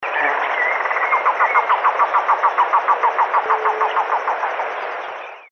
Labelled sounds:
Dark-billed Cuckoo (Coccyzus melacoryphus)
- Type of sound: song
- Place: Argentina Otamendi, Campana, Buenos Aires, Argentina
- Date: 2001-11-21